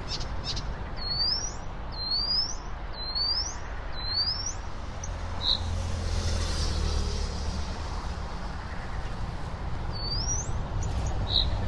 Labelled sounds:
Blyth's Reed Warbler (Acrocephalus dumetorum)
- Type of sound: song